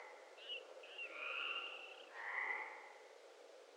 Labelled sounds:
Water Rail (Rallus aquaticus)
- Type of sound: nocturnal flight call
- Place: Avignon, Vaucluse, Provence-Alpes-Côte d'Azur, France
- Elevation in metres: 20
- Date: 2020-04-09 23:08